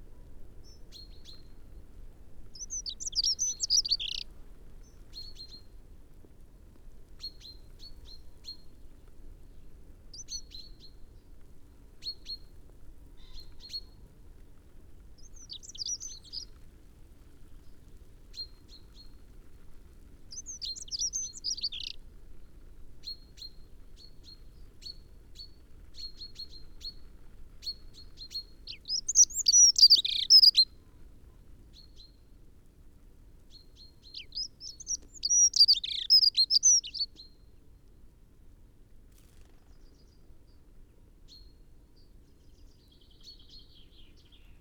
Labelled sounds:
Dunnock (Prunella modularis)
- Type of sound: song